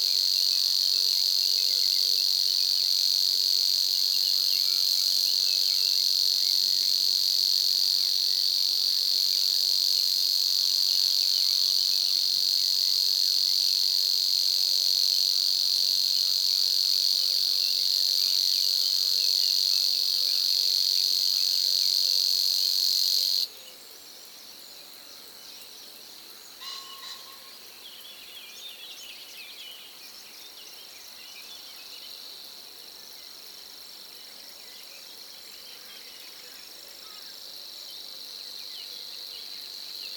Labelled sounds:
Savi's Warbler (Locustella luscinioides)